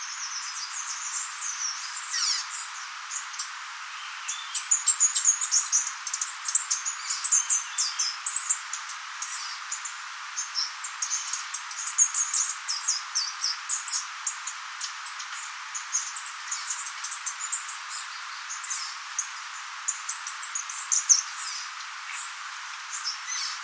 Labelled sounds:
Three-striped Warbler (Basileuterus tristriatus)
- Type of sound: song